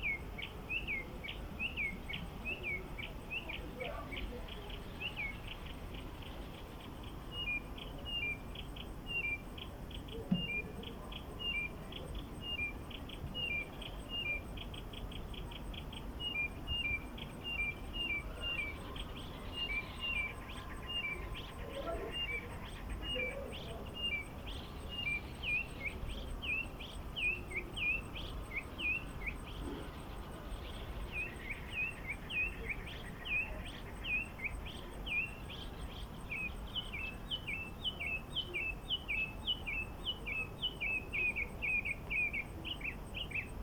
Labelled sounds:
African Thrush (Turdus pelios)
- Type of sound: song